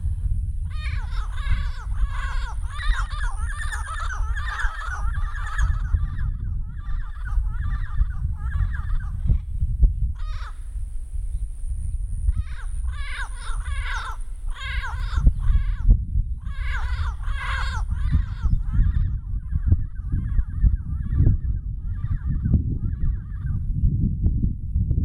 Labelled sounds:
Yellow-naped Amazon (Amazona auropalliata)
- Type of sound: masl approx song